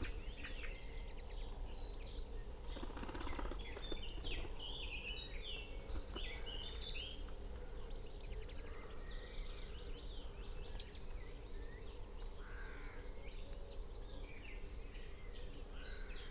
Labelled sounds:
Willow Warbler (Phylloscopus trochilus)
- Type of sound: song